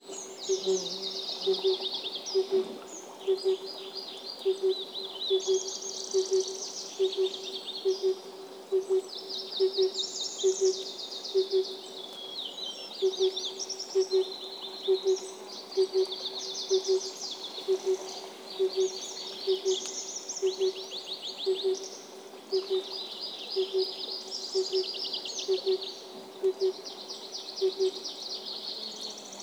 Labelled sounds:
Oriental Cuckoo (Cuculus optatus)
- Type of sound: song
- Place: Mirnoye, Turukhansky District, Krasnoyarsk Krai, Russian Federation
- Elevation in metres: 20
- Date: 2017-06-10 07:00